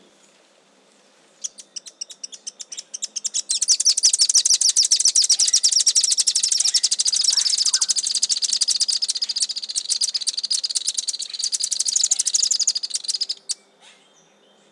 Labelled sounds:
Pink-legged Graveteiro (Acrobatornis fonsecai)
- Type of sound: song
- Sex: female, male
- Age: adult
- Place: Camacan, Bahia, Brazil
- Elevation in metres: 180
- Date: 2023-09-20 12:38